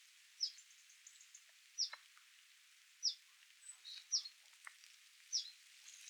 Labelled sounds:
Common Chiffchaff (Phylloscopus collybita)
- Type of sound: call
- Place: Ouessant Finistere, Brittany, France
- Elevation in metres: 30
- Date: 2021-10-29 11:30
- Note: Strange calls from a Chiffchaff, the only bird in the tree, but not the usual calls I'm used to hear from this species. Could be the abietinus subspecies?